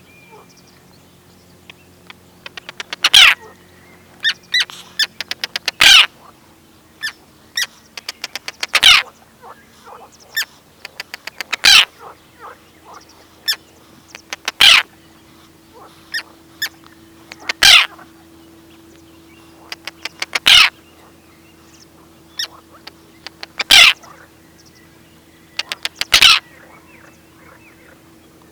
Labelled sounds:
Common Tern (Sterna hirundo)